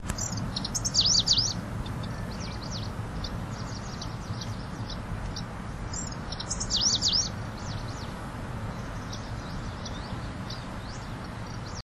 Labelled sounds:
Styan's Grasshopper Warbler (Helopsaltes pleskei)
- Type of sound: song
- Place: Miyake-jima, Cape Izu, Japan
- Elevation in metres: 20
- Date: 2012-05-31 06:30